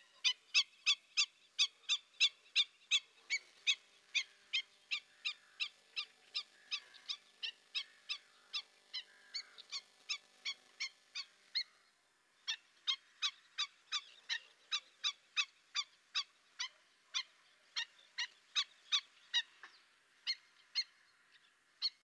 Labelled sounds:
Common Tern (Sterna hirundo)